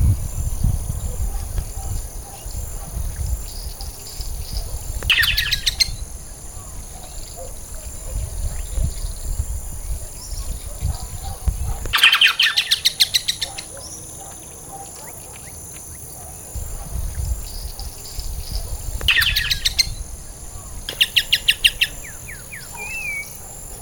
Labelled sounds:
Grey-crested Cacholote (Pseudoseisura unirufa)
- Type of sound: song